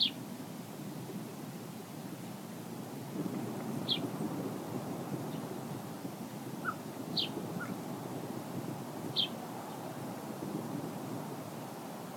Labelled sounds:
Eurasian Tree Sparrow (Passer montanus)
- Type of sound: call